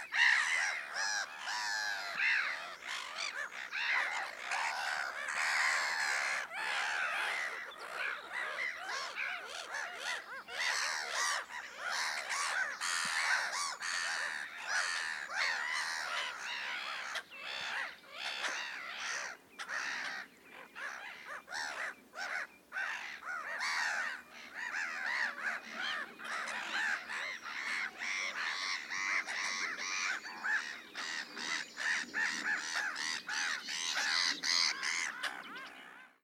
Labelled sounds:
Black-headed Gull (Chroicocephalus ridibundus)
- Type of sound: call